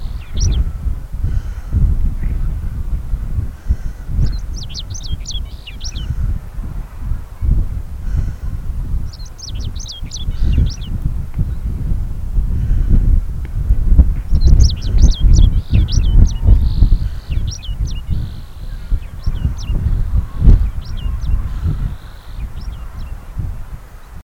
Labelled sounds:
Correndera Pipit (Anthus correndera)
- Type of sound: song